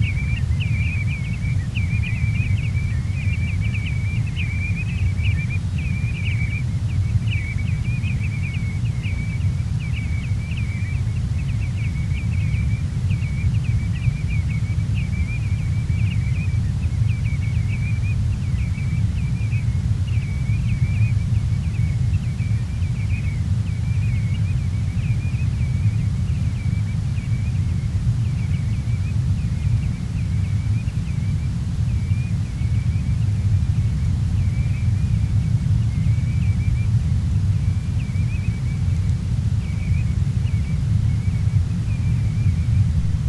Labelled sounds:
Common Redshank (Tringa totanus)
- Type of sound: nocturnal flight call